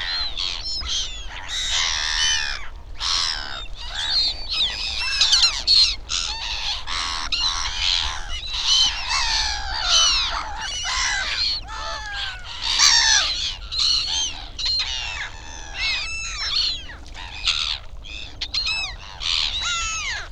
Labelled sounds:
Black-headed Gull (Chroicocephalus ridibundus)
- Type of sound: Different vocalizations